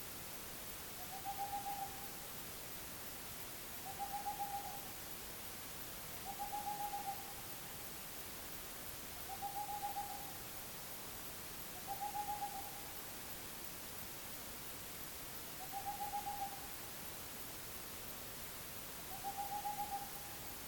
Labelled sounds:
Boreal Owl (Aegolius funereus)